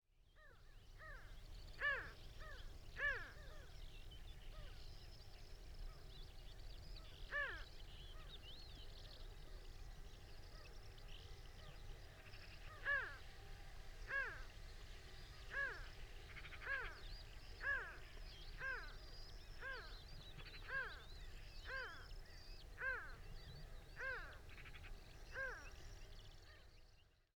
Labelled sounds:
Pin-tailed Sandgrouse (Pterocles alchata)
- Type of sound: call, flight call
- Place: Vega de Toledo (near San Martín de Montalbán), Toledo, Castilla-La Mancha, Spain
- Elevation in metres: 650
- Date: 2022-03-13 18:30